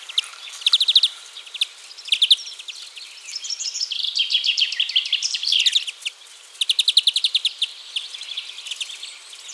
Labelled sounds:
European Greenfinch (Chloris chloris)
- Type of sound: flight call
- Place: Włodawa (near Żłobek), włodawski, lubelskie, Poland
- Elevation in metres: 160
- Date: 2019-03-21 09:00